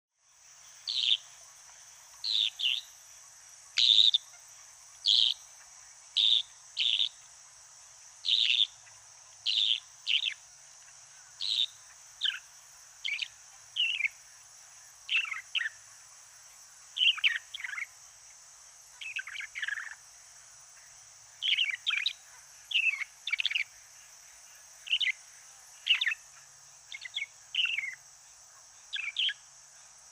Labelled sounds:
Loggerhead Shrike (Lanius ludovicianus)
- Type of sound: song
- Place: Viera Wetlands, Florida, United States
- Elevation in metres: 10
- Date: 2013-08-17 08:08